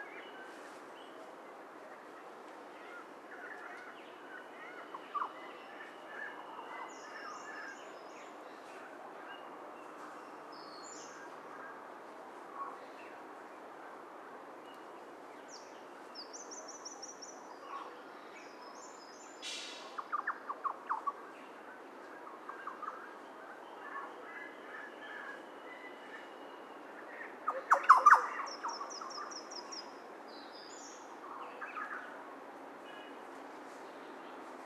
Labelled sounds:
Green Oriole (Oriolus flavocinctus)